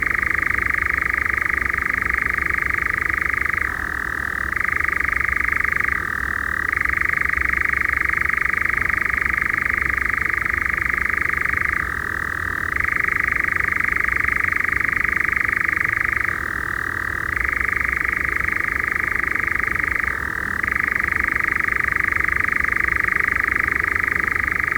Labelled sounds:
European Nightjar (Caprimulgus europaeus)
- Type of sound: song